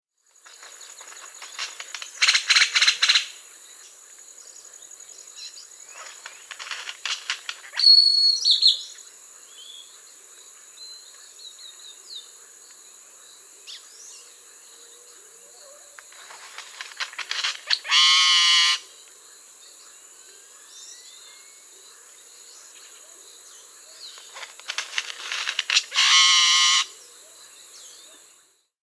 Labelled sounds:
Great-tailed Grackle (Quiscalus mexicanus)
- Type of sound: call
- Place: Esquinas lodge, Piedras Blancas NP, Puntarenas, Costa Rica
- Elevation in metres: 100
- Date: 2010-03-21 15:30